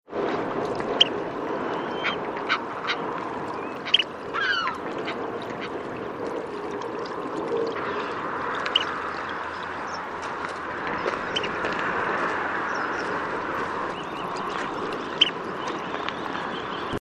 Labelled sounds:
Chestnut-banded Plover (Charadrius pallidus)
- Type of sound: call
- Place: Velddrif, South Africa
- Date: 2006-12-26